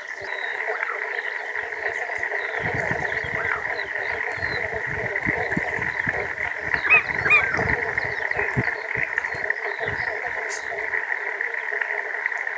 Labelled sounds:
Australian Crake (Porzana fluminea)